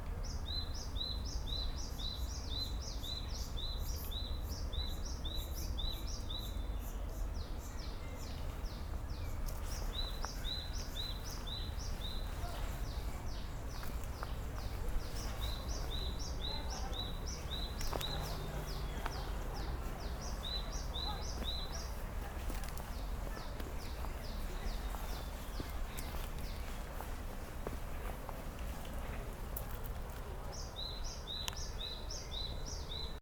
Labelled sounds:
Japanese Tit (Parus minor)
- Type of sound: song